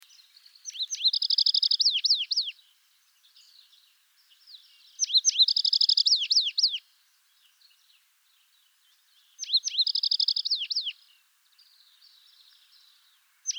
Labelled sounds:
Yellow-eyed Junco (Junco phaeonotus)
- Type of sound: song
- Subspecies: palliatus
- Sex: male
- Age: adult
- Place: Onion Saddle, Chiricahua Mountains, Cochise County, Arizona, United States
- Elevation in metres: 2200
- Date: 2020-05-02 06:58
- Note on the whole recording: singing from an exposed perch on top of a 10 m broken off, dead tree (burn zone); individual no 1 recorded here on this date